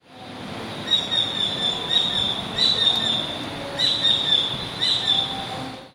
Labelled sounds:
Collared Kingfisher (Todiramphus chloris)
- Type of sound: call
- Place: Bogor Botanical Gardens, Bogor, West Java, Indonesia
- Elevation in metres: 280
- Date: 2015-03-08 08:30